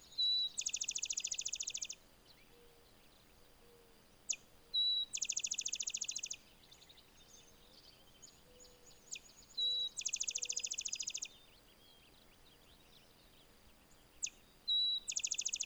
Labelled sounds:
Rufous-winged Sparrow (Peucaea carpalis)
- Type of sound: song